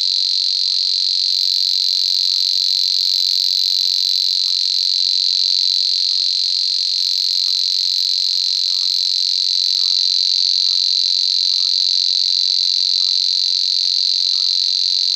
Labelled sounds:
Savi's Warbler (Locustella luscinioides)